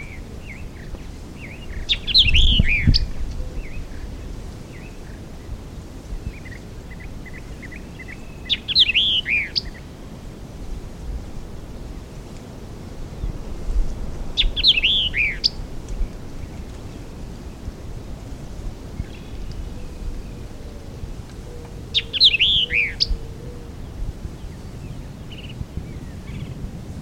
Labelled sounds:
White-eyed Vireo (Vireo griseus)
- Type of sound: song